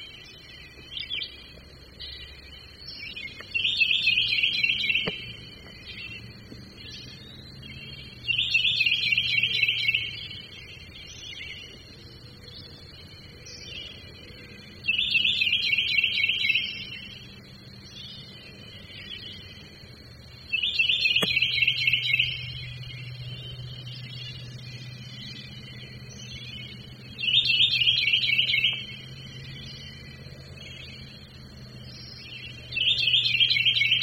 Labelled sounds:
Kentucky Warbler (Geothlypis formosa)
- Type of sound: song
- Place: Amelia, VA, United States
- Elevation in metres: 40
- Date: 2004-05-31 8:00